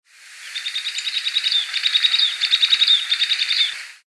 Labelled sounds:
Grey Elaenia (Myiopagis caniceps)
- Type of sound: song
- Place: Rio Uruzu, Misiones, Argentina
- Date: 1999-05-03